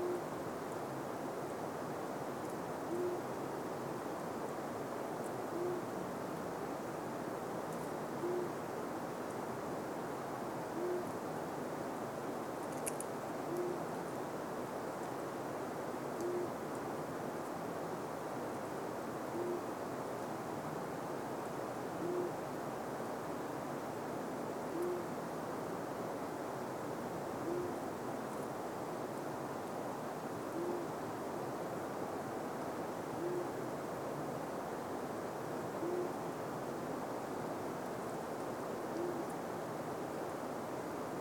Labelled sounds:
Long-eared Owl (Asio otus)
- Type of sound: song